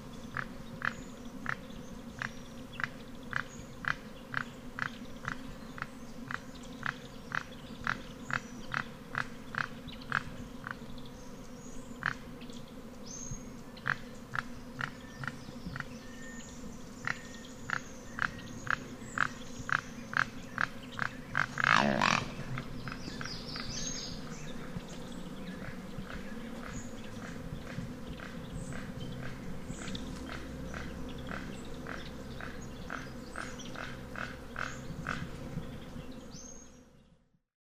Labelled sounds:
Horned Guan (Oreophasis derbianus)
- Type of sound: call